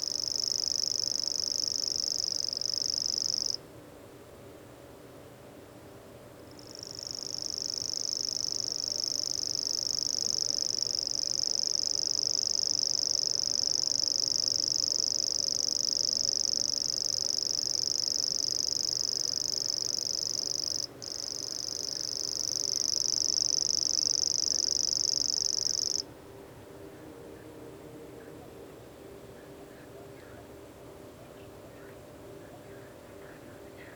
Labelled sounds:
Common Grasshopper Warbler (Locustella naevia)
- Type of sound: song